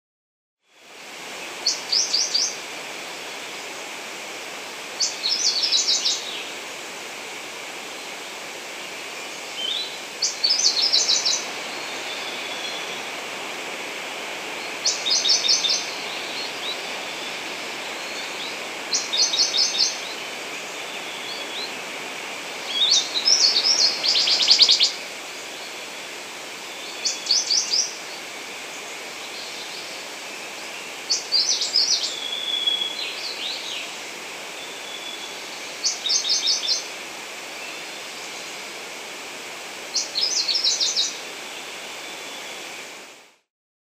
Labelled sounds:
Green-crowned Warbler (Phylloscopus burkii)
- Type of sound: song
- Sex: male
- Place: below Gasa, Bhutan
- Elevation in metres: 2250
- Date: 1994-05-24 08:30
- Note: In 1994, this was labelled Golden-spectacled Warbler. This song is consistent with other XC recordings of Green-crowned Warbler